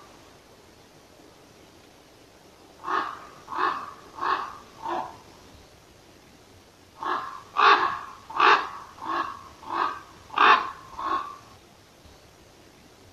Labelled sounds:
Northern Raven (Corvus corax)
- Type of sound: call